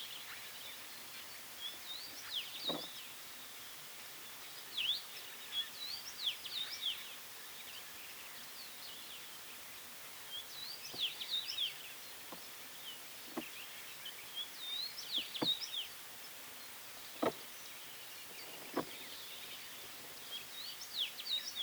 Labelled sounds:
Common Rosefinch (Carpodacus erythrinus)
- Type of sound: song